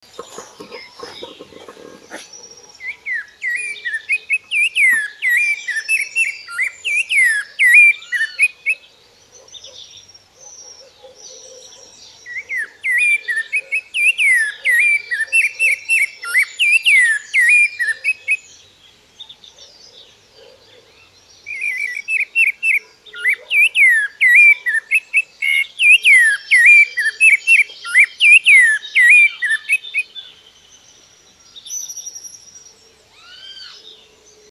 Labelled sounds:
Rufous-bellied Thrush (Turdus rufiventris)
- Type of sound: song
- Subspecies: rufiventris
- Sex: male
- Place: Pelotas, Pelotas, Rio Grande do Sul, Brazil
- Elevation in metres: 10
- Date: 2015-11-06 06:15